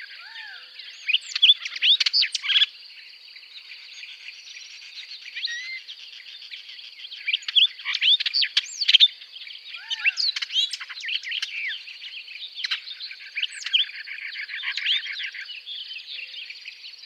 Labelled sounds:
Hooded Oriole (Icterus cucullatus)